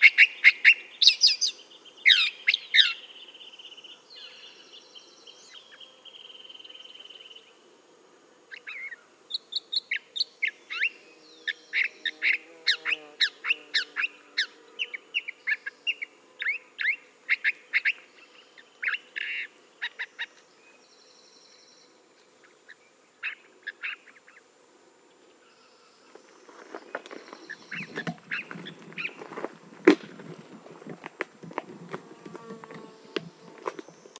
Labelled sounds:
California Thrasher (Toxostoma redivivum)
- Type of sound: song